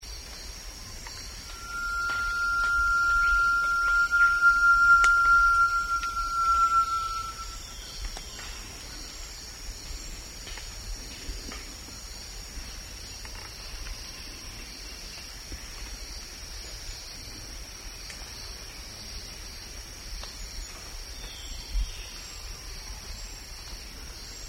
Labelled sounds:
Brazilian Tinamou (Crypturellus strigulosus)
- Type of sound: song
- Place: Cristalino Jungle Lodge, MT, Brazil
- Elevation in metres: 260
- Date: 2000-09-15 08:27
- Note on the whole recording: Castanheiras trail - terra firme forest